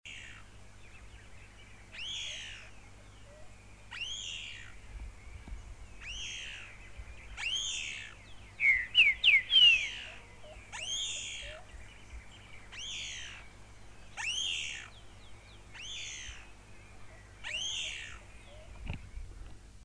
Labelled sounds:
Large-tailed Antshrike (Mackenziaena leachii)
- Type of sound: call
- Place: Caraça Park, Minais Gereis, Brazil
- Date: 2006-09-30 09:00
- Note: the slurred notes